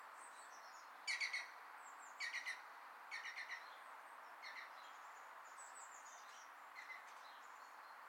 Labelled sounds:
European Green Woodpecker (Picus viridis)
- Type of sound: call
- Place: Karlstad, Karlstad, Värmlands län, Sweden
- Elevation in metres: 50
- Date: 2020-10-16 05:00